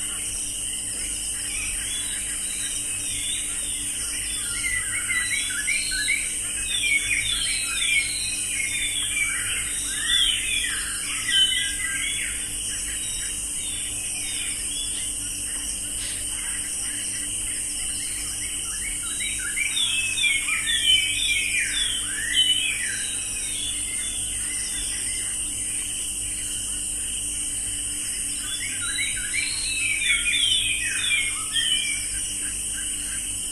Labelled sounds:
Collared Palm Thrush (Cichladusa arquata)
- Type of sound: song